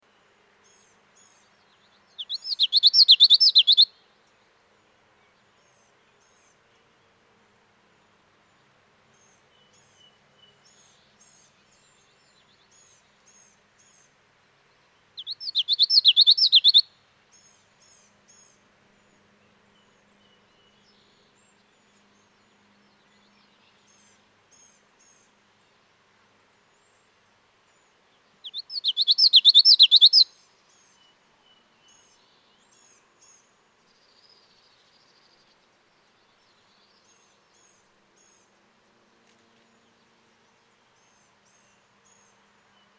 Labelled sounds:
Common Yellowthroat (Geothlypis trichas)
- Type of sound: song
- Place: Campton Forest Preserve, Kane County, Illinois, United States
- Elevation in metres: 260
- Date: 2020-05-25 15:19